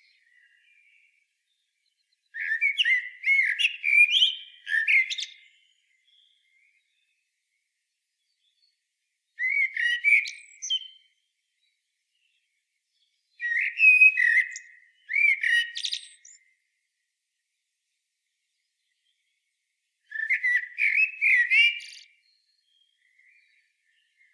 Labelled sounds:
Common Blackbird (Turdus merula)
- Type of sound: song